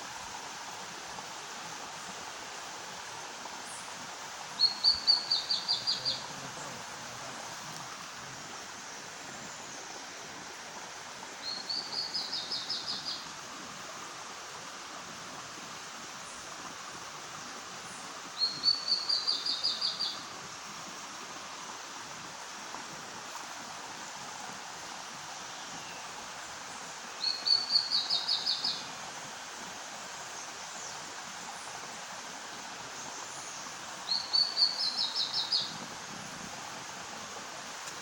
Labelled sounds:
Dull-mantled Antbird (Sipia laemosticta)
- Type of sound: song